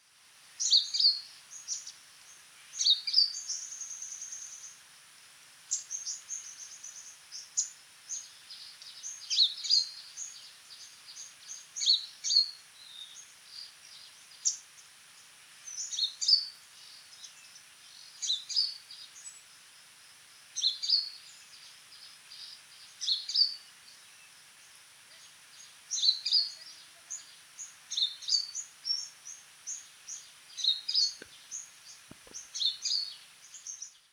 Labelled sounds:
Brown-throated Sunbird (Anthreptes malacensis)
- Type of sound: call
- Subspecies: malacensis
- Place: Nong Sa Ngai, Phonsavang, Vientiane Province, Laos
- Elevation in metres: 170
- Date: 2024-01-14 09:00